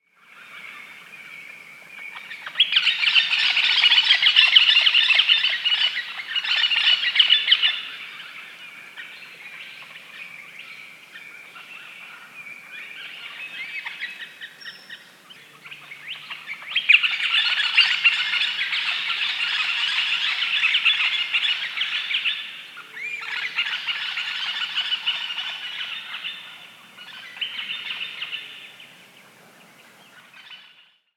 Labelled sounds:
Australian Ringneck (Barnardius zonarius)
- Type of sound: call
- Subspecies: semitorquatus
- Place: Old Mill Dam, Dryandra Woodland, Western Australia, Australia
- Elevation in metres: 320
- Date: 2017-07-31 16:30